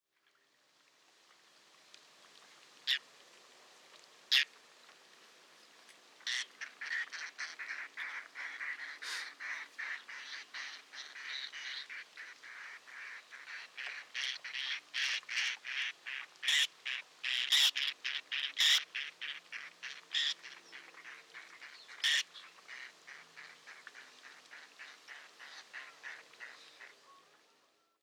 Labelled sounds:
Whiskered Tern (Chlidonias hybrida)
- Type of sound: call, flight call
- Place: Poroszló, Füzesabony District, Heves County, Hungary
- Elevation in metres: 80
- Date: 2021-07-12 16:56